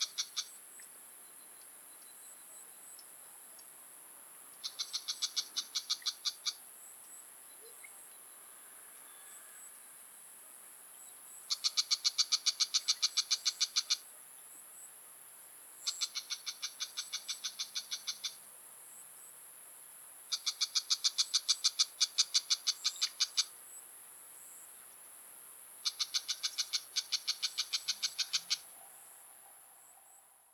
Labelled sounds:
Brown Shrike (Lanius cristatus)
- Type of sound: call